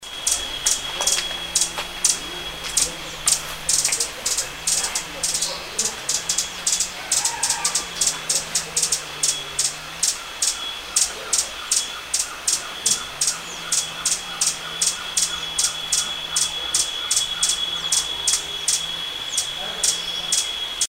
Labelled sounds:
Violet Sabrewing (Campylopterus hemileucurus)
- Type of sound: call
- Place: Finca Patracinio, Retalhuleu, Guatemala
- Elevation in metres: 750
- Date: 2013-03-05 10:00
- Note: Several birds feeding and chasing each other around some banana flowers